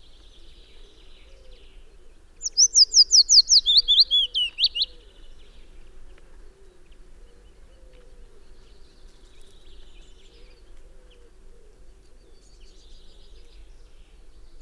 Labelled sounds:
Willow Warbler (Phylloscopus trochilus)
- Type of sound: song